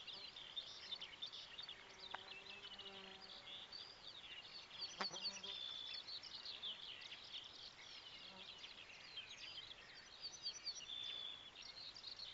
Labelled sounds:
Ortolan Bunting (Emberiza hortulana)
- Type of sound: song